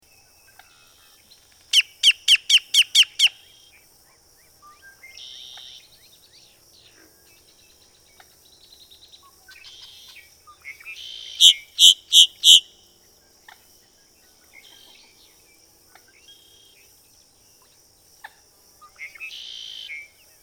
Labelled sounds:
Boat-tailed Grackle (Quiscalus major)
- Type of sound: song
- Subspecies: westoni
- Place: Emeralda Marsh Conservation Area, Lake Co., Florida, United States
- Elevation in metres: 20
- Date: 2012-05-22 11:15
- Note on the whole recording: natural vocalization; song from a male bird perched mid-way up a large pine tree at the edge of a freshwater marsh